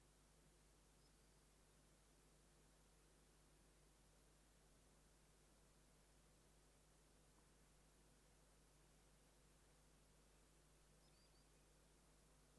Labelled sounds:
Common Sandpiper (Actitis hypoleucos)
- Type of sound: flight call
- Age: adult
- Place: Kinloch, Isle of Rum, Scotland, United Kingdom
- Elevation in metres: 10
- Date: 2021-04-11 05:17